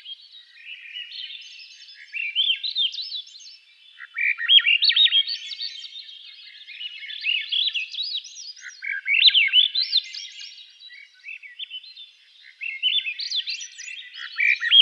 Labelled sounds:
Swainson's Thrush (Catharus ustulatus)
- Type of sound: song